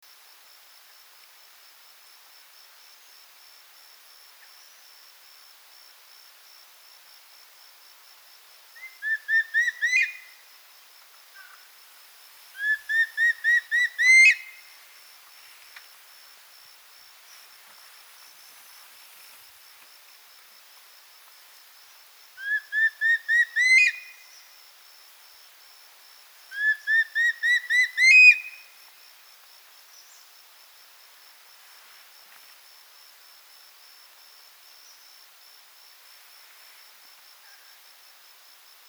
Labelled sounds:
Changeable Hawk-Eagle (Nisaetus cirrhatus)
- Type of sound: call
- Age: juvenile
- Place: Dhikala Forest Rest House, Jim Corbett National Park, Uttaranchal, India
- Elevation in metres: 380
- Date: 2018-01-24 15:30
- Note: Calls from juvenile high in tall trees